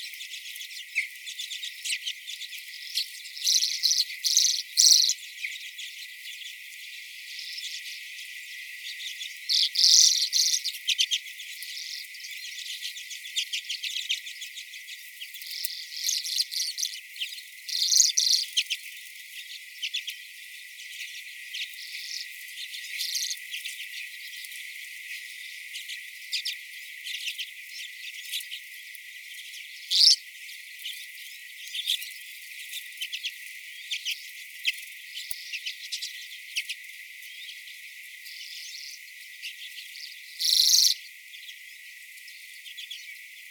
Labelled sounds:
Arctic Redpoll (Acanthis hornemanni)